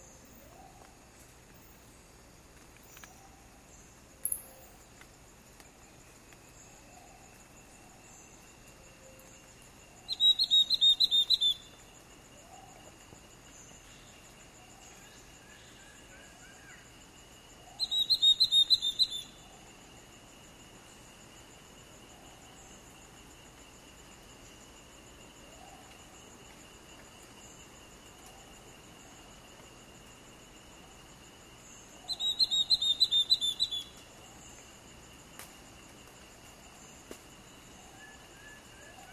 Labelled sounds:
Ferruginous-backed Antbird (Myrmoderus ferrugineus)
- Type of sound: song